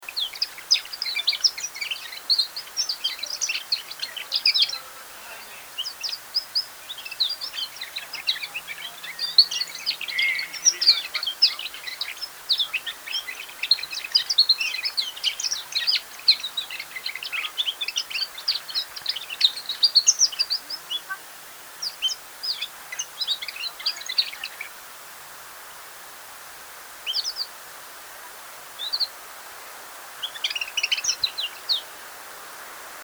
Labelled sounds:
Atlantic Canary (Serinus canaria)
- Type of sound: song
- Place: Presa Caidero de la Niña, Gran Canaria, Spain
- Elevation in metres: 200
- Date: 2016-08-07